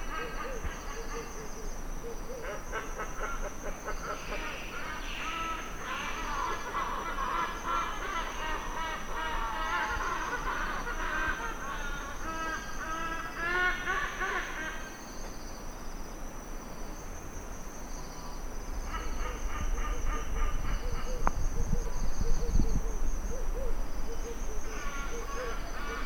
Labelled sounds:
Silvery-cheeked Hornbill (Bycanistes brevis)
- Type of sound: call